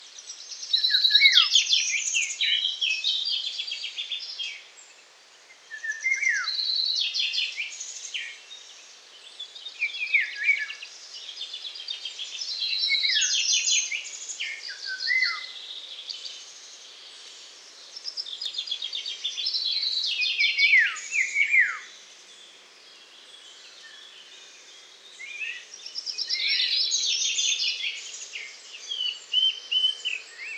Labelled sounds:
Eurasian Golden Oriole (Oriolus oriolus)
- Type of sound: song
- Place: Les Bréviaires, Yvelines, Île-de-France, France
- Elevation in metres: 170
- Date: 2020-05-22 05:30